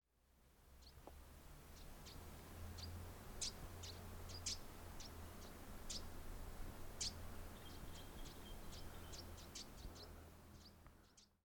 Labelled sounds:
Plain Leaf Warbler (Phylloscopus neglectus)
- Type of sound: call
- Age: adult
- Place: Nahwa-Al Sadah Picnic Point, Oman
- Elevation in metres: 140
- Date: 2021-10-30 08:00
- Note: Calls from bird on bare snag, giving wing-flicking as calling, the flying down. One of several in area